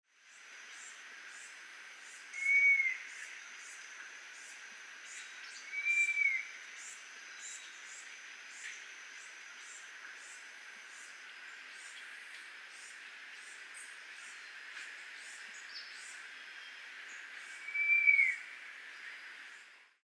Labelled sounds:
Scaled Fruiteater (Ampelioides tschudii)
- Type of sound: song
- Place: Reserva Las Tangaras, Mindo, Pichincha, Ecuador
- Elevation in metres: 1400
- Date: 2013-12-14 10:53